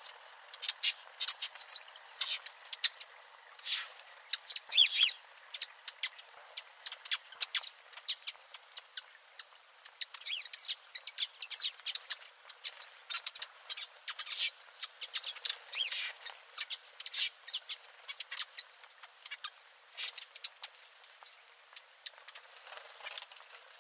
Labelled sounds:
Black-headed Weaver (Ploceus melanocephalus)